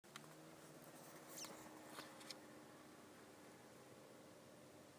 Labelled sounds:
Blyth's Pipit (Anthus godlewskii)
- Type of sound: call, flight call
- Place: Linosa, Sicily, Italy
- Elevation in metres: 40
- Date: 2017-10-26 12:30
- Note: 1st record for Italy